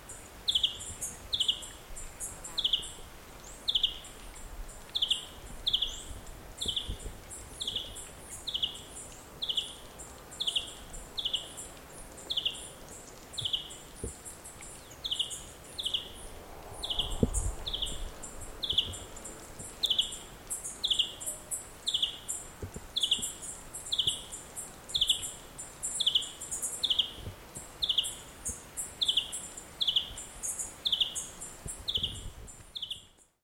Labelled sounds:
Long-tailed Silky-flycatcher (Ptiliogonys caudatus)
- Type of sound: call